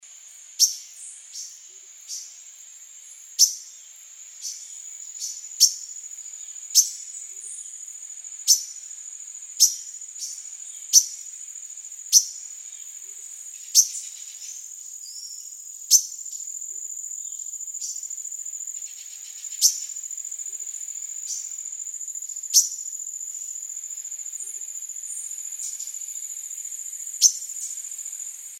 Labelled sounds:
Tawny-crested Tanager (Tachyphonus delatrii)
- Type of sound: call
- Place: 7 km west of Lita, Esmeraldas, Ecuador
- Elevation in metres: 650
- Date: 2006-08-31 13:05
- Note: Calls from a small flock, the loudest calls were from a male